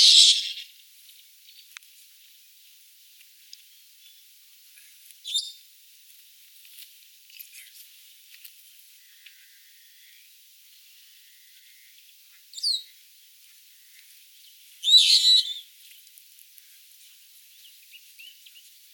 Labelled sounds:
Red-bellied Parrot (Poicephalus rufiventris)
- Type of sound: call